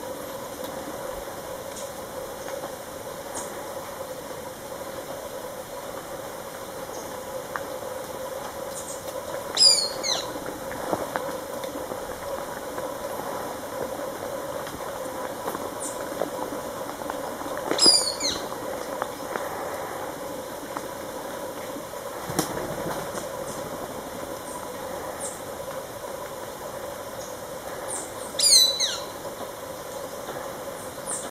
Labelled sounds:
White-rumped Hawk (Parabuteo leucorrhous)
- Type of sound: call